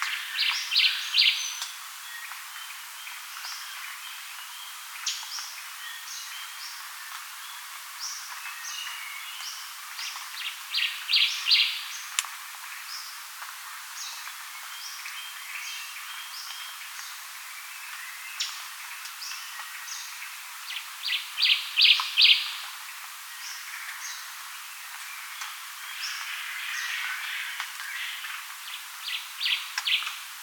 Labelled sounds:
Evergreen Forest Warbler (Bradypterus lopezi)
- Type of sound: song
- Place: Dibililo camp, Mafwemiro forest, Mpwapwa, Dodoma Region, Tanzania
- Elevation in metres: 1972
- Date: 2019-06-23 06:48